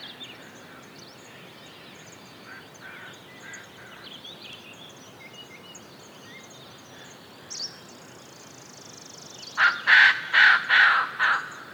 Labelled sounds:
Koklass Pheasant (Pucrasia macrolopha)
- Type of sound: song